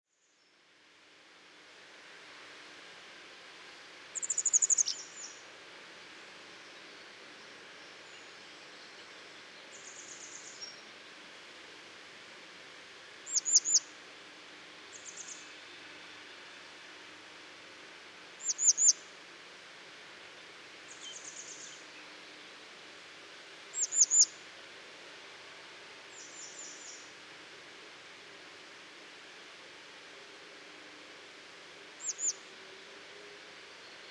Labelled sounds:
Grey Wagtail (Motacilla cinerea)
- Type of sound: song
- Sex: male
- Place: Åreberg, Tibro, Västergötland, Sweden
- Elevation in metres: 110
- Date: 2016-05-23 12:05